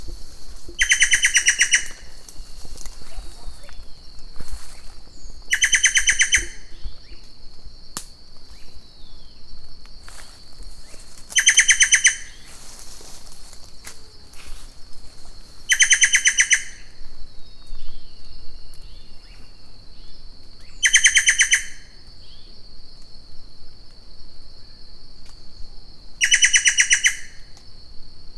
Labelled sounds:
Giant Antshrike (Batara cinerea)
- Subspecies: cinerea
- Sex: male
- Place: Candelaria, Misiones, Argentina
- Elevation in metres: 300
- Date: 2015-04-18 08:30
- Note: En Borde de selva, vegetación densa con presencia de Tacuarembó (Chusquea ramossissima). Estrato bajo. El individuo se mantuvo en el sitio por un buen lapso de tiempo, donde vocalizo (según lo que diversos autores le atribuyen) su voz habitual, de llamado y la de este "corte", que por prudencia; prefiero no relacionarlo a algún comportamiento determinado. Don Rodolfo Complejo Turístico Cerro Santa Ana. Selva Atlántica Interior, departamento Candelaria, sur de Misiones (Argentina)